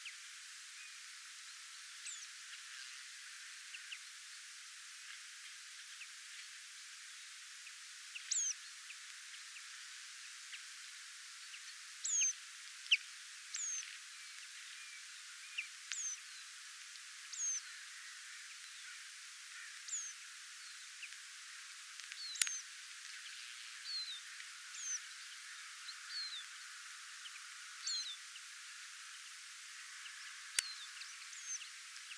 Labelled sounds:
Red-throated Pipit (Anthus cervinus)
- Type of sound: flight call
- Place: Albussac, Corrèze, Nouvelle-Aquitaine, France
- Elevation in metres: 500
- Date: 2021-10-25 12:11
- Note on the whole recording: possible deux oiseaux ensemble